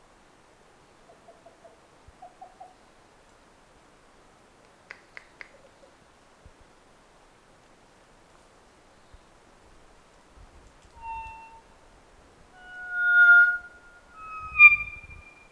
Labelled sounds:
North Island Kokako (Callaeas wilsoni)